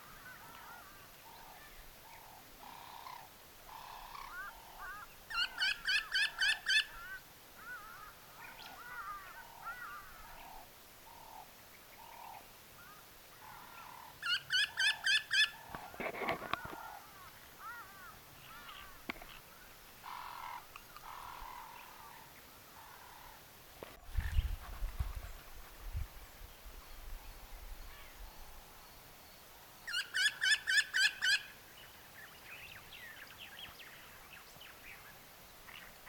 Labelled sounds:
Red-throated Wryneck (Jynx ruficollis)
- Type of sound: call